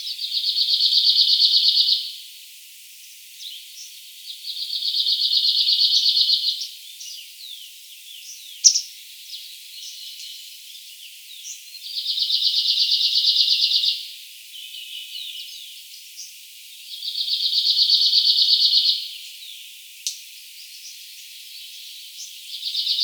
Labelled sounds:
Arctic Warbler (Phylloscopus borealis)
- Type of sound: song